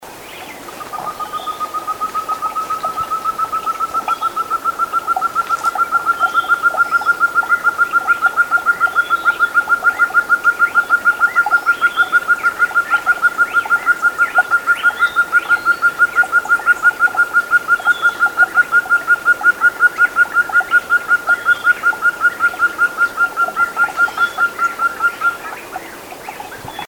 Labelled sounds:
Barred Antthrush (Chamaeza mollissima)
- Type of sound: song
- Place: Reserva Tapichalaca, Valladolid, Zamora-Chinchipe, Ecuador
- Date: 2009-02-13